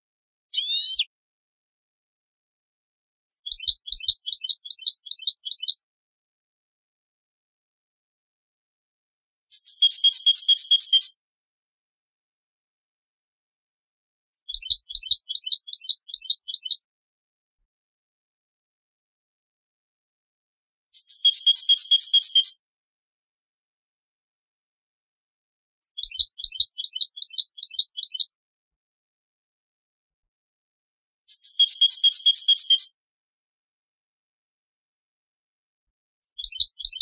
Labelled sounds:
European Goldfinch (Carduelis carduelis)
- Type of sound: song